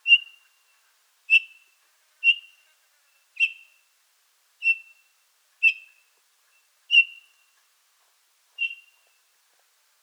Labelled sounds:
Townsend's Solitaire (Myadestes townsendi)